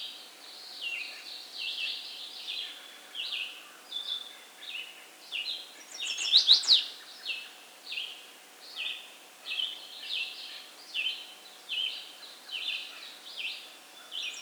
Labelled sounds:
Chestnut-sided Warbler (Setophaga pensylvanica)
- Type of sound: song